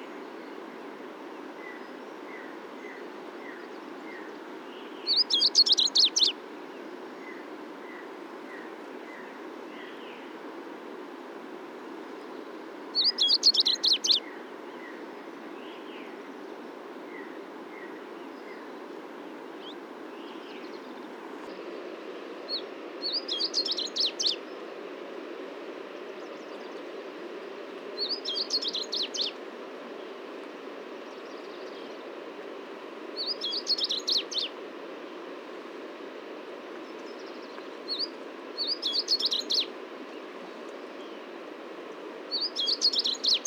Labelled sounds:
Long-tailed Rosefinch (Carpodacus sibiricus)
- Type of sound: song